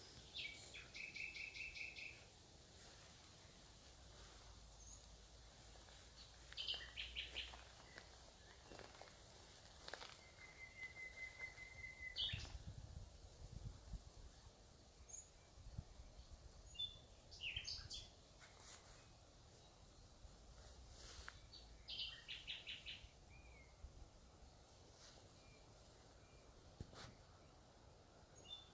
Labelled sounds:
Common Nightingale (Luscinia megarhynchos)
- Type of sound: song